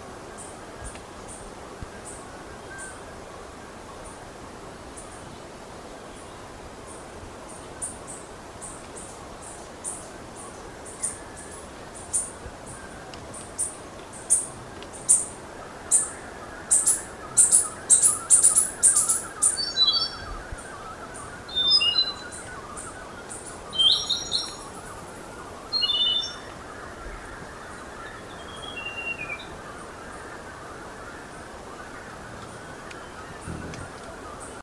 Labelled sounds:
Andean Solitaire (Myadestes ralloides)
- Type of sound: song